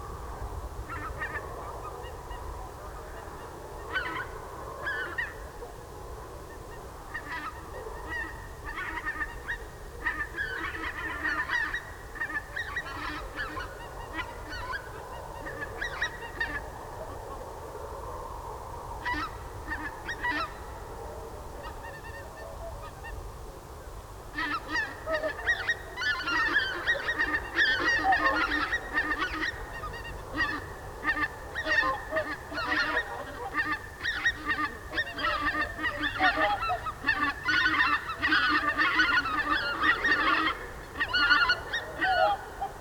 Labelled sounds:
Greater White-fronted Goose (Anser albifrons)
- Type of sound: nocturnal flight call
- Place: Tjele, Viborg Municipality, Central Denmark Region, Denmark
- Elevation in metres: 10
- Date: 2024-02-18 21:00